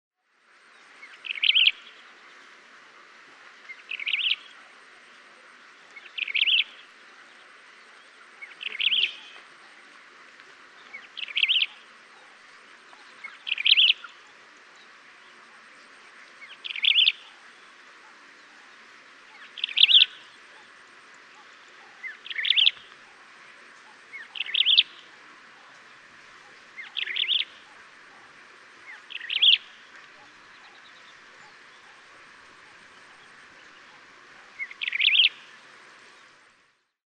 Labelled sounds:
Levaillant's Cisticola (Cisticola tinniens)
- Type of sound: song
- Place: Chitunta plain, Mwinilunga, North-Western province, Zambia
- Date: 2019-09-21 13:00